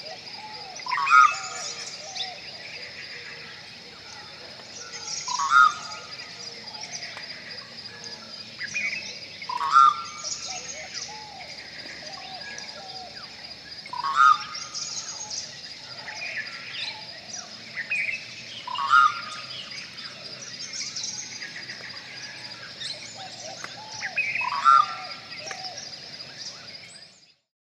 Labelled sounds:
Rufous Treepie (Dendrocitta vagabunda)
- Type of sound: song